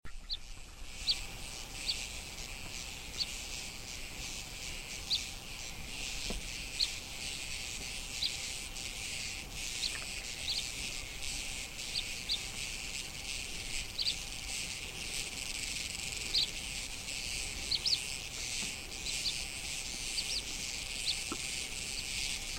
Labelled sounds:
Grey-backed Sparrow-Lark (Eremopterix verticalis)
- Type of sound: call
- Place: Aberdeen Plain (near Rietbron), Western District, Eastern Cape, South Africa
- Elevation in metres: 800
- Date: 2015-11-01 12:30